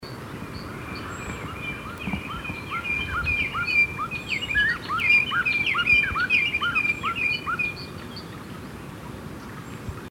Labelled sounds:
Rufous Wren (Cinnycerthia unirufa)
- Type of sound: song
- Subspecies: unibrunnea
- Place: Loja: Quebrada Sayo 4 km SSW Santiago, Ecuador
- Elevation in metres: 2700
- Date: 1991-03-07 06:10